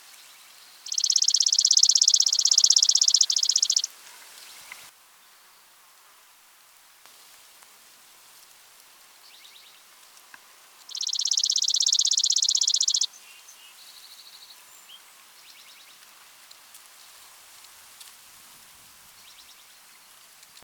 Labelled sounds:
Chipping Sparrow (Spizella passerina)
- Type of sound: song